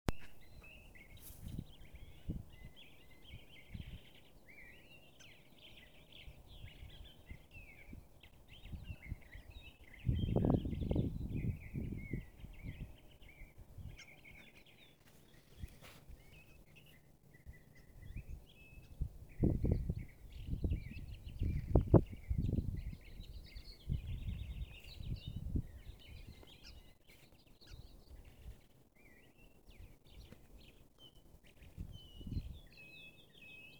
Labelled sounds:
Crissal Thrasher (Toxostoma crissale)
- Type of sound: song
- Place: Placitas, Sandoval County, New Mexico, United States
- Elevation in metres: 1700
- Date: 2019-04-27 08:30
- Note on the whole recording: Thrasher had bill strongly curved and longer than head; rusty under tail, light black/white lines extending below each side of bill. Recorded on cell phone in wind; no modification. Bird was singing from top of one-seed juniper, in pinyon/juniper scrub. Another thrasher, presumably female, was foraging on the ground nearby. Breezy, clear, cool morning in sunshine